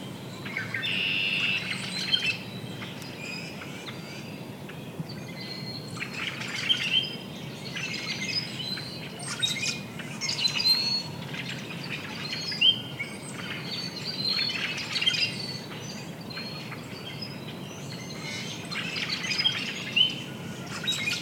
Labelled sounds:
Rusty Blackbird (Euphagus carolinus)